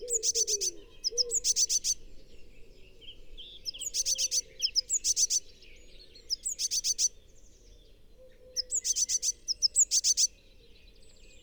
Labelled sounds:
Eurasian Blue Tit (Cyanistes caeruleus)
- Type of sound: call